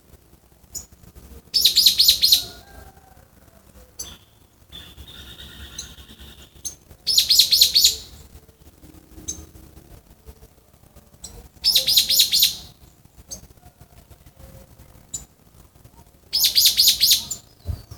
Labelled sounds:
Black-billed Scythebill (Campylorhamphus falcularius)
- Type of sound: call
- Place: Sapiranga, Rio Grande do Sul, Brazil
- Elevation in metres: 200
- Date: 2019-09-01 12:30